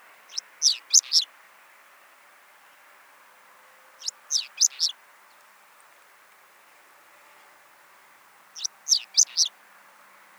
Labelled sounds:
Correndera Pipit (Anthus correndera)
- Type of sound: song